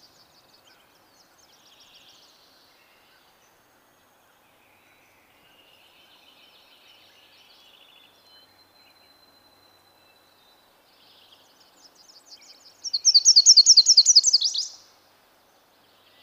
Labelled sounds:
Myrtle Warbler (Setophaga coronata)
- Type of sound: song